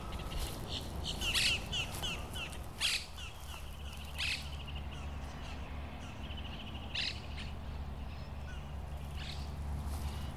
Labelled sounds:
Monk Parakeet (Myiopsitta monachus)
- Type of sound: flight call
- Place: Markham Park, Broward County, Florida, United States
- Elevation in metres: 1
- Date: 2016-04-26 10:10
- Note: A single bird flew to another palm tree across the campground